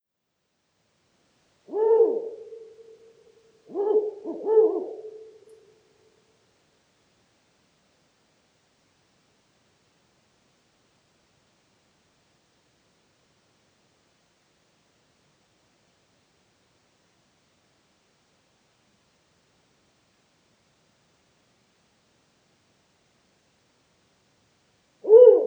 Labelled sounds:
Ural Owl (Strix uralensis)
- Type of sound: song
- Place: Umeå stad, Västerbottens län, Sweden
- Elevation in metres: 10
- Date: 2022-03-03 04:30